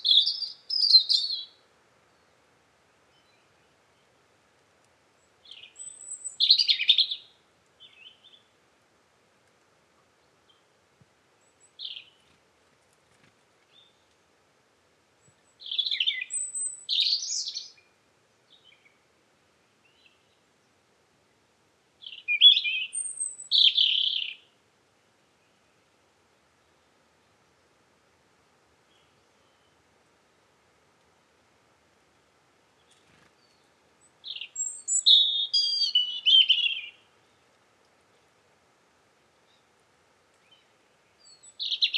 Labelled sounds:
European Robin (Erithacus rubecula)
- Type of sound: song